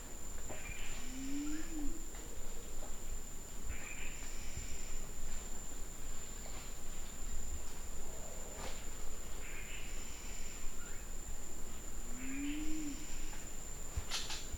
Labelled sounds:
Rarotonga Monarch (Pomarea dimidiata)
- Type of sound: call, song
- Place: Takitumu District, Rarotonga, Cook Islands, New Zealand
- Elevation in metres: 70
- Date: 2017-03-16 09:30